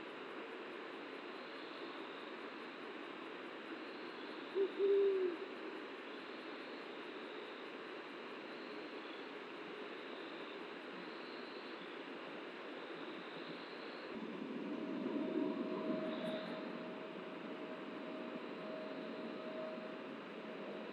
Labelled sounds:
Brown Wood Owl (Strix leptogrammica)
- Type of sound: song